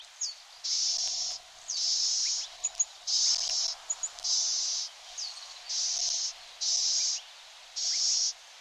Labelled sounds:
Black-tailed Gnatcatcher (Polioptila melanura)